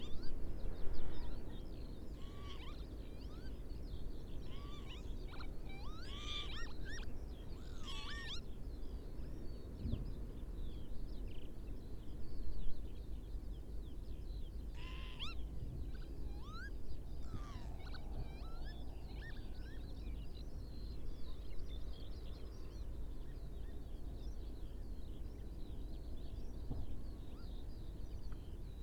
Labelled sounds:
Northern Lapwing (Vanellus vanellus)
- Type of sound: call, flight call
- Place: Ryedale District (near West Heslerton), North Yorkshire, England, United Kingdom
- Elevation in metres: 170
- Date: 2017-03-22 07:26
- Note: Lapwing calls ... not filtered ... parabolic ... background noise